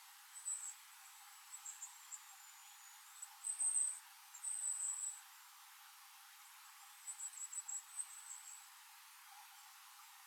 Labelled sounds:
Long-tailed Tit (Aegithalos caudatus)
- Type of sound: call